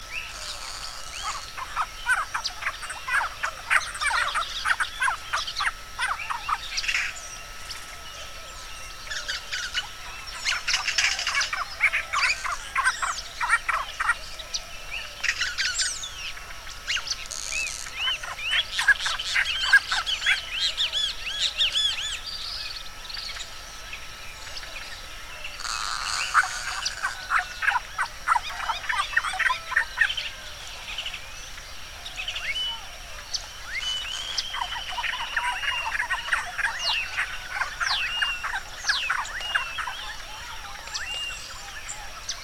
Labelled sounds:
Giant Wren (Campylorhynchus chiapensis)
- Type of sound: song
- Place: Puerto Arista, Chiapas, Mexico
- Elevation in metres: 0
- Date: 2001-03-17 08:00
- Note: ID certainty 100%. (Archiv. tape 123 side B track 29 seq. B)